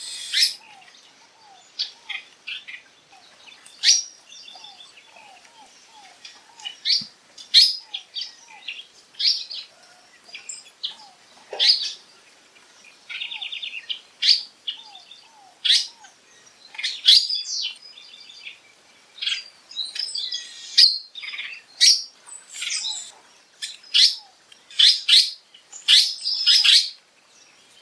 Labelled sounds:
Pale Baywing (Agelaioides fringillarius)
- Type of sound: call
- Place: Sítio Pau Preto, Potengi-CE, Ceará, Brazil
- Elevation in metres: 550
- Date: 2019-01-05 6:19